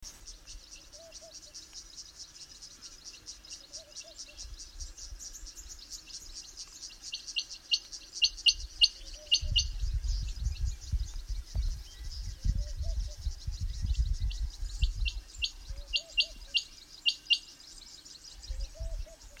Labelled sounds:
Harlequin Quail (Coturnix delegorguei)
- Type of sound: song
- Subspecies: histrionica
- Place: Lobata, São Tomé, Sao Tome
- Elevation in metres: 10
- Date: 2019-01-17 10:51
- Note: Recording not modified. Birds singing from within dried vegetation c 30 cm tall. Habitat dune-like, slightly hilly, with small flat patches that held the quails, and marshes nearby